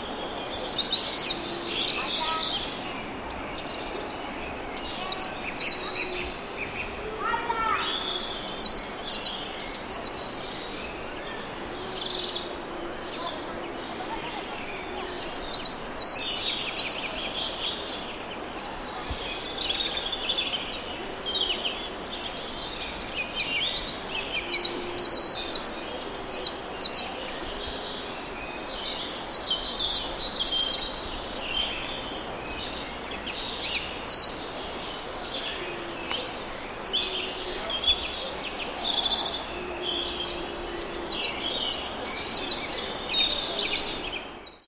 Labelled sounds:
Eurasian Blue Tit (Cyanistes caeruleus)
- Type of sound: song